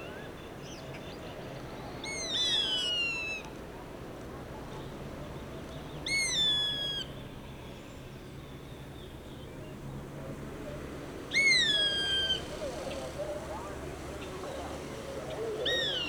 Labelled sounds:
Grey Hawk (Buteo plagiatus)